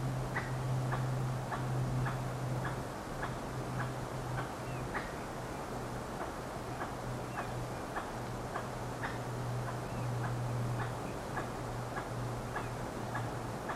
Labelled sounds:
White-throated Toucanet (Aulacorhynchus albivitta)
- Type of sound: song